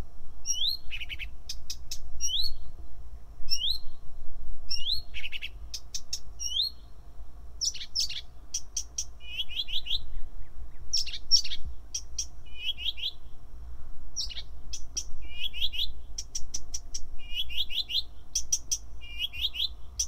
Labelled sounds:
Blyth's Reed Warbler (Acrocephalus dumetorum)